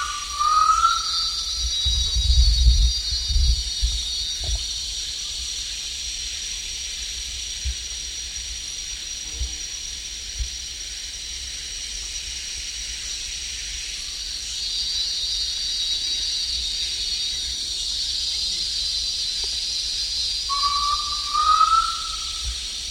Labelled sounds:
Bornean Peacock-Pheasant (Polyplectron schleiermacheri)
- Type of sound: song